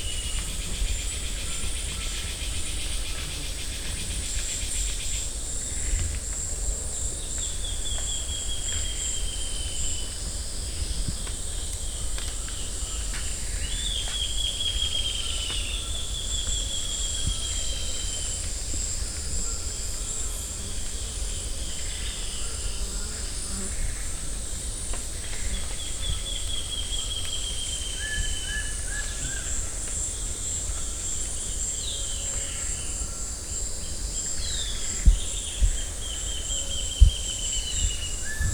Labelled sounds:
Duida Woodcreeper (Lepidocolaptes duidae)
- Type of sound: song